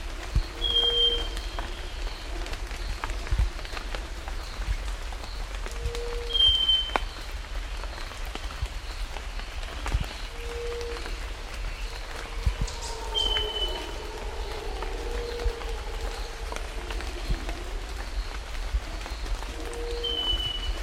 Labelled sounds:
Southern Nightingale-Wren (Microcerculus marginatus)
- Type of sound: song